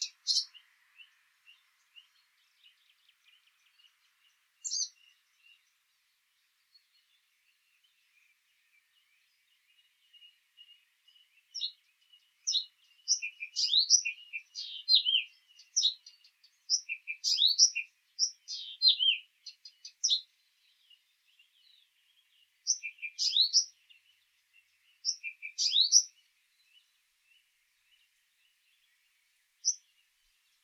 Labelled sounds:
Blyth's Reed Warbler (Acrocephalus dumetorum)
- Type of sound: song